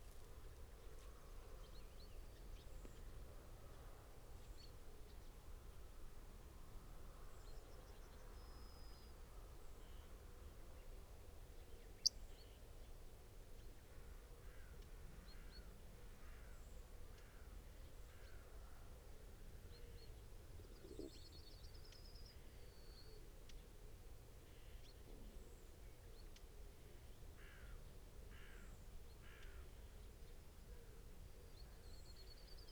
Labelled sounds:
Corn Bunting (Emberiza calandra)
- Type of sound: call